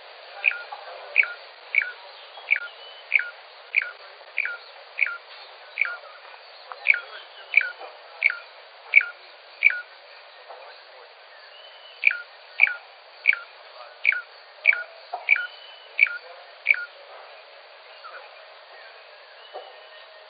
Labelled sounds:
Pale Batis (Batis soror)
- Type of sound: call